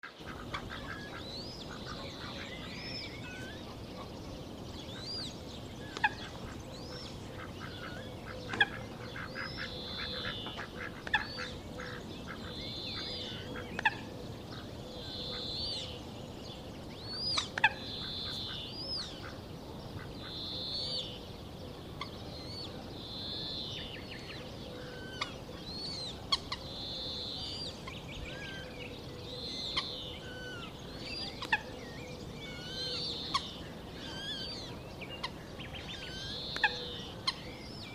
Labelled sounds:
Eurasian Coot (Fulica atra)
- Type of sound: begging call, call
- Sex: female
- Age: juvenile
- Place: parque del alamillo, sevilla, andalucía, Spain
- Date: 2015-05-20
- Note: Una madre con sus polluelos nadando cerca de la orilla. Este gran parque periurbano dispone de dos lagunas que se alimentan con el agua del río Guadalquivir y sus plantas son casi exclusivamente autóptonas. A causa de ésto y por su cercanía al río tiene una alta biodiversidad